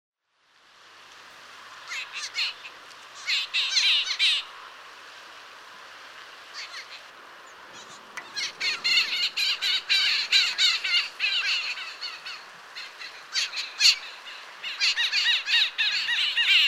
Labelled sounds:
Hartlaub's Babbler (Turdoides hartlaubii)
- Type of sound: call
- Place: Chiengi area, Luapula province, Zambia
- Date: 2016-09-19 16:00